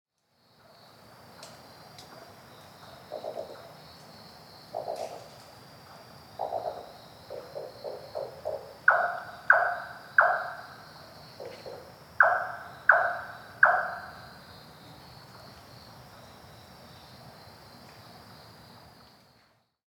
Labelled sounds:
Large-tailed Nightjar (Caprimulgus macrurus)
- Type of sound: song
- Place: Bardiya National Park, Bardiya, Lumbini Province, Nepal
- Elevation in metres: 170
- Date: 2023-02-27 03:30